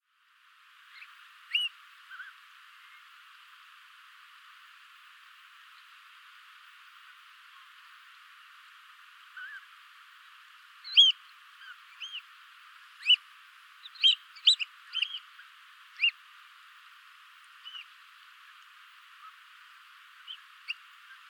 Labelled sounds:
Eurasian Oystercatcher (Haematopus ostralegus)
- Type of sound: call
- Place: Christianskoog-Nord, Dithmarschen, Schleswig-Holstein, Germany
- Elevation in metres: 0
- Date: 2012-01-01